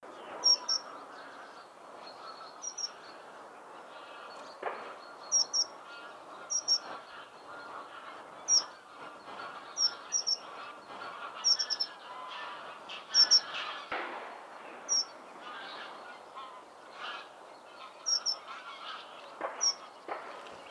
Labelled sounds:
Dunnock (Prunella modularis)
- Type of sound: call
- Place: Lexmond, Vijfheerenlanden, Zuid-Holland, Netherlands
- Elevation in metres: 0
- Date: 2020-02-21 08:30